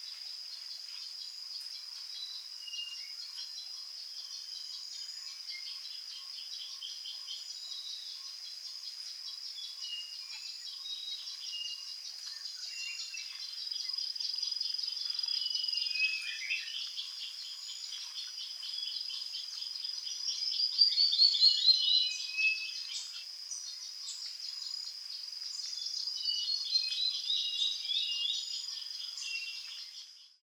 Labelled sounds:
White-breasted Nigrita (Nigrita fusconotus)
- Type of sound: song